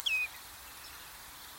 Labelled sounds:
Common Redshank (Tringa totanus)
- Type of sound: call
- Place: Paul de Lagos, Lagos, Faro, Portugal
- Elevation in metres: 30
- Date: 2022-08-24 11:37